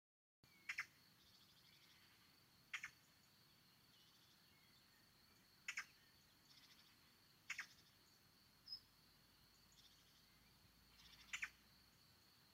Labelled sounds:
Eurasian Magpie (Pica pica)
- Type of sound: call
- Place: Castel Focognano (near Ornina), Provincia di Arezzo, Toscana, Italy
- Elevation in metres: 460
- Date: 2020-05-24